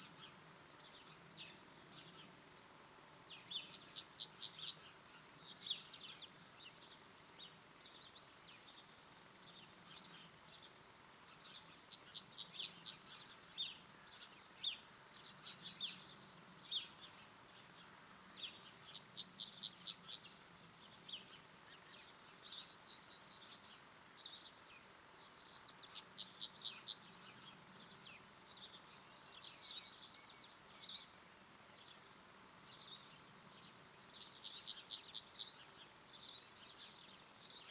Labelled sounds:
Yellowhammer (Emberiza citrinella)
- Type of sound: song